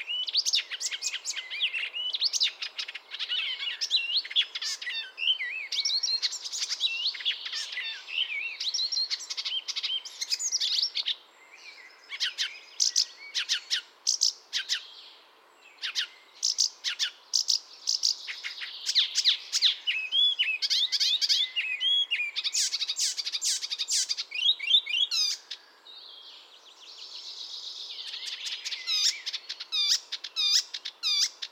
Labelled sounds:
Icterine Warbler (Hippolais icterina)